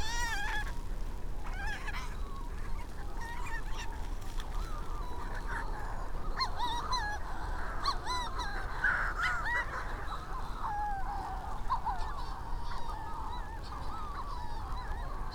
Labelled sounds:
Manx Shearwater (Puffinus puffinus)